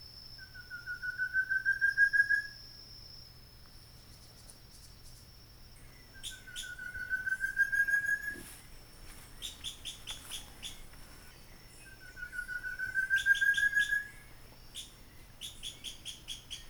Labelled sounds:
Thicket Antpitta (Hylopezus dives)
- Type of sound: song
- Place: Fortuna Forest Reserve, Chiriquí, Panama
- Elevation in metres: 1000
- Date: 2017-04-29 16:40